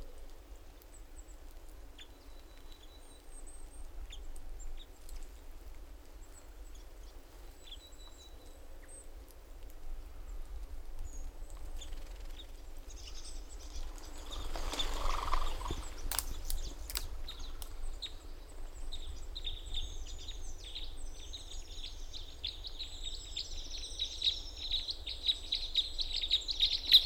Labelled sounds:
Red Crossbill (Loxia curvirostra)